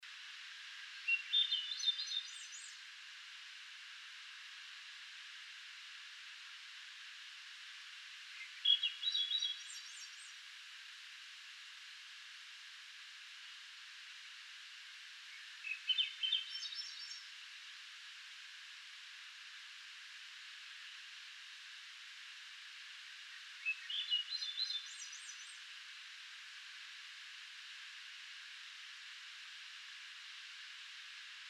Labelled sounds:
Swainson's Thrush (Catharus ustulatus)
- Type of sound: song
- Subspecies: swainsoni
- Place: Thomas Canyon Campground, Elko County, Nevada, United States
- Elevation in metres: 2200
- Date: 2018-06-10 19:05